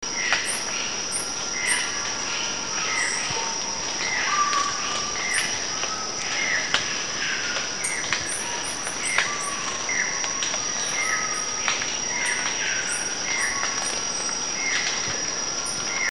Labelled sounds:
Pectoral Sparrow (Arremon taciturnus)
- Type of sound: call
- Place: Sudadero, N of Puerto Maldonado (Madre de Dios), Peru
- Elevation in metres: 250
- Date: 2008-07-21 06:00